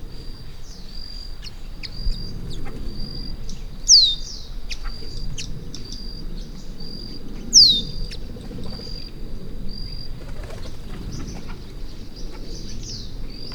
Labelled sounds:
Blue-and-white Swallow (Pygochelidon cyanoleuca)
- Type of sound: song